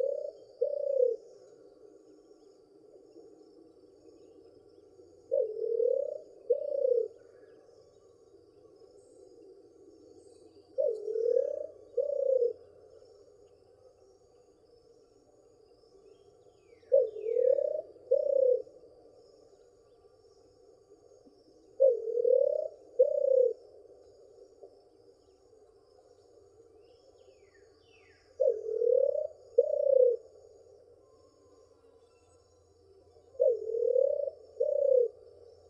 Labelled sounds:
White-crowned Pigeon (Patagioenas leucocephala)
- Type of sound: song